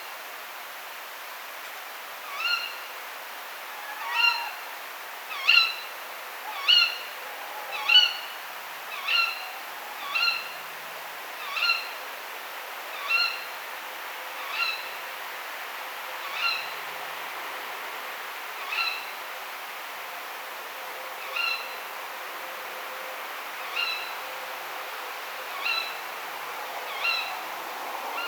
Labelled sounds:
Tawny Owl (Strix aluco)
- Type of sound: call